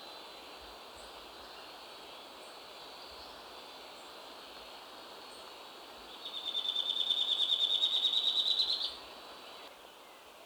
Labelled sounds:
Rufous Gnateater (Conopophaga lineata)
- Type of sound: song